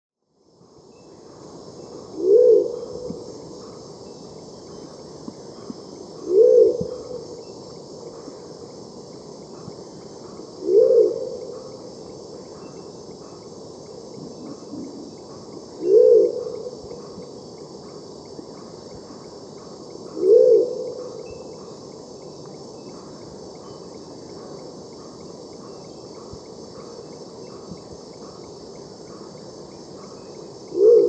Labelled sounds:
Crested Owl (Lophostrix cristata)
- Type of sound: song
- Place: Mozeskreek area, W Suriname, Suriname
- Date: 2014-03-09 20:00